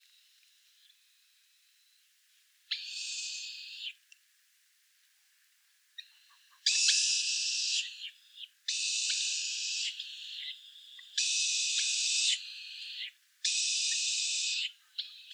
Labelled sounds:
Short-eared Owl (Asio flammeus)
- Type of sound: begging call
- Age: nestling
- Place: Cerhenice, Kolín, Středočeský kraj, Czech Republic
- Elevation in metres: 190
- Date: 2020-06-25 23:30